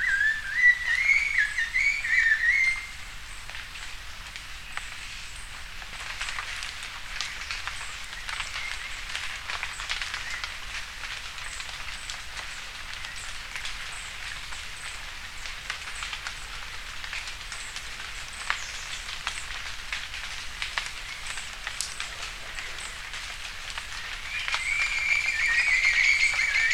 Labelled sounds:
Blue-bellied Parrot (Triclaria malachitacea)
- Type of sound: call